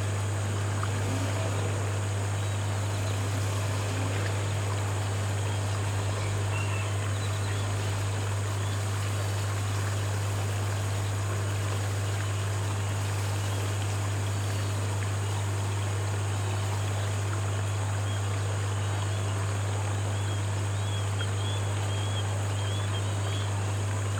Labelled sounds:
Chestnut Munia (Lonchura atricapilla)
- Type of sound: call